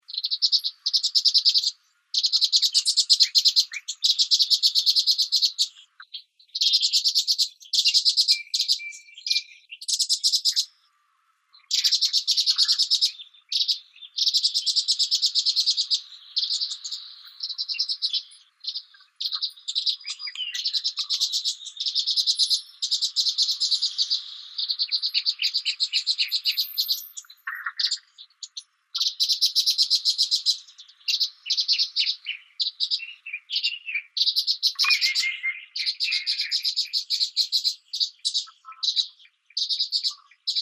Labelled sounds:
Vinous-throated Parrotbill (Sinosuthora webbiana)
- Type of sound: alarm call
- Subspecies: webbiana
- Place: 龙井村 (near Hangzhou Shi), Zhejiang Sheng, China
- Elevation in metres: 130
- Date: 2013-04-16 07:00